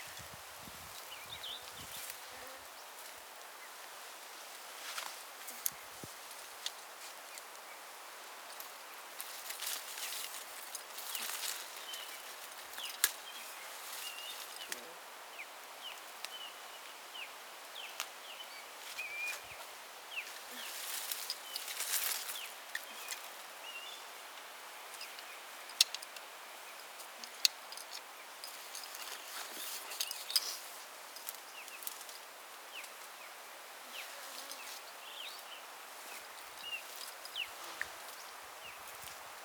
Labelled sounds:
Western Osprey (Pandion haliaetus)
- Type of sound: call